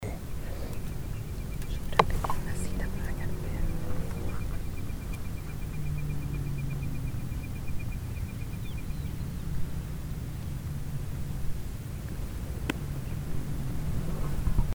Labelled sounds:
Darwin's Nothura (Nothura darwinii)
- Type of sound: Song
- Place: Estancia La Malvina, Santa Rosa, Capital, La Pampa, Argentina
- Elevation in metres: 130
- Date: 2011-11-12 14:30
- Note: RPB. With the Daniela Acevedo collaboration. The same individual